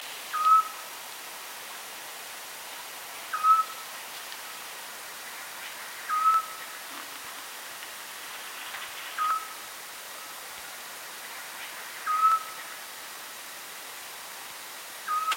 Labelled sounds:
Eurasian Scops Owl (Otus scops)
- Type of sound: Song
- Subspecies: mallorcae
- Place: Fontenebro, Collado Villalba, Madrid, Spain
- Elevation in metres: 980
- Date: 2009-03-21 22:00